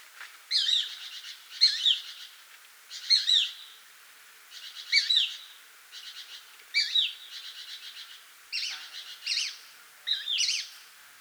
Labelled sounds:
Shikra (Accipiter badius)
- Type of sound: call